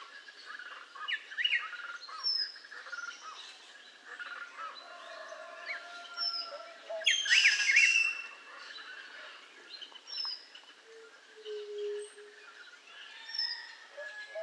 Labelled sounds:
Yellow Grosbeak (Pheucticus chrysopeplus)
- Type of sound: song